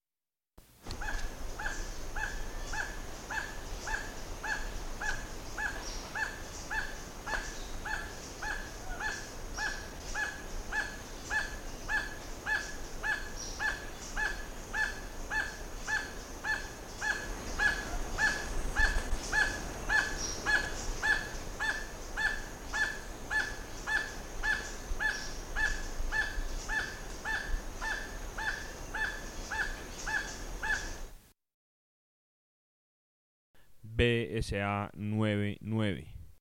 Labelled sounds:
Crimson-rumped Toucanet (Aulacorhynchus haematopygus)
- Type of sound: song
- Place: Territorio Kofán, Ipiales, Nariño, Colombia
- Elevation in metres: 800